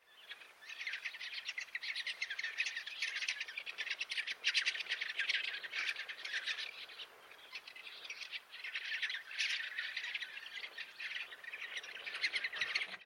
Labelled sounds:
Black-tailed Godwit (Limosa limosa)
- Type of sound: call
- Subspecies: limosa
- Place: Guembeul area, Saint-Louis, Senegal
- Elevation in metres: 0
- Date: 2016-09-12 11:30
- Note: Constant chatter by a flock of ca. 100 birds feeding on edge of a lagoon. Same group as XC334551